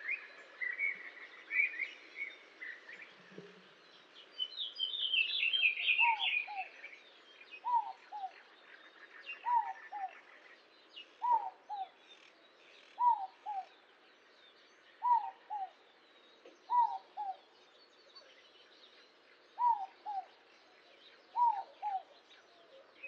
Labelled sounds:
Inca Dove (Columbina inca)
- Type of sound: song